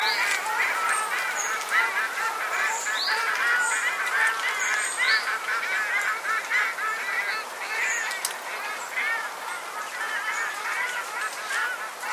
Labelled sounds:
Ruddy Shelduck (Tadorna ferruginea)
- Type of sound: call
- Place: Wyhlen, Baden-Württemberg, Germany
- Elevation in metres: 350
- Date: 2010-10-05